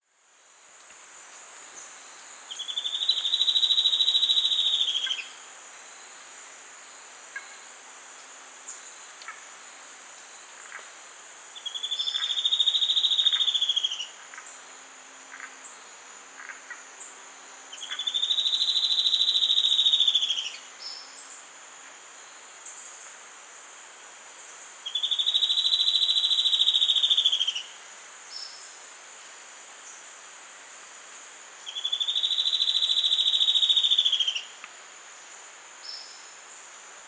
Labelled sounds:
Spot-winged Antbird (Myrmelastes leucostigma)
- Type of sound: song
- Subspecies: subplumbeus
- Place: Arutam community, Ecuador
- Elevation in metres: 950
- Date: 2015-02-13 12:00
- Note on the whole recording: Sennheiser ME66 + K6 + FEL 3.5 MX + Sony PCM-M10; Low-cut filter (1000Hz, 6dB), fade in/out with Audacity